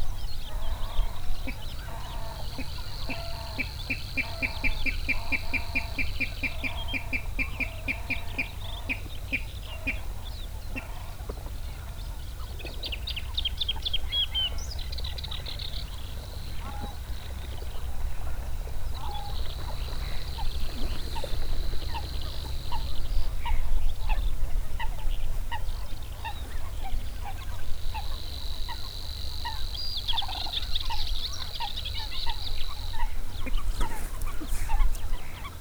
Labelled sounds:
Water Rail (Rallus aquaticus)